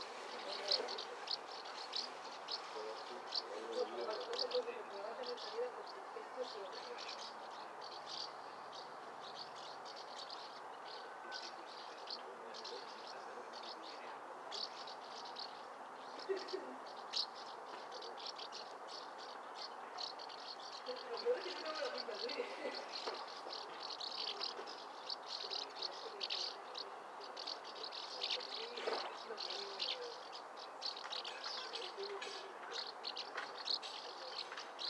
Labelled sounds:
Common House Martin (Delichon urbicum)
- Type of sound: flight call